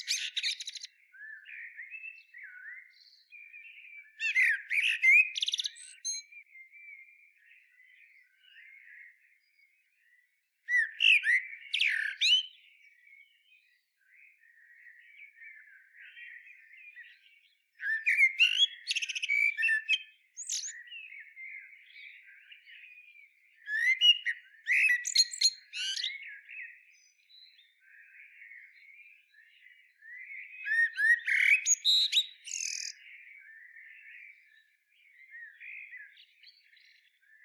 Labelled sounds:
Common Blackbird (Turdus merula)
- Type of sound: song